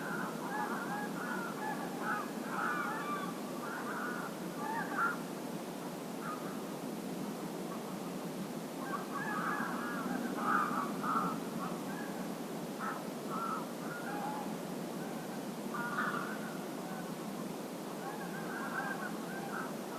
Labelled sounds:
Greylag Goose (Anser anser)
- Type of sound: flight call